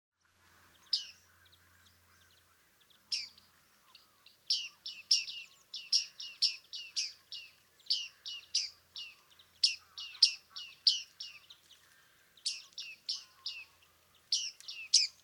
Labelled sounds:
Bearded Reedling (Panurus biarmicus)
- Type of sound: call
- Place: Saeftinghe, Zeeland, Netherlands
- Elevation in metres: 0
- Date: 2020-11-23 10:30